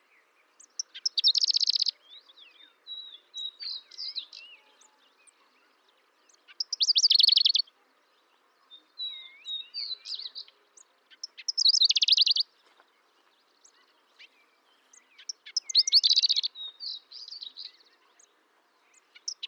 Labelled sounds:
Yellow-streaked Warbler (Phylloscopus armandii)
- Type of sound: song